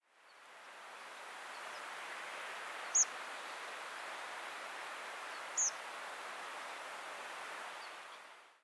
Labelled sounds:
Tree Pipit (Anthus trivialis)
- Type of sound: flight call
- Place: Kalana, Hiiumaa vald, Hiiu maakond, Estonia
- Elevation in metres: 0
- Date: 2020-05-06 06:00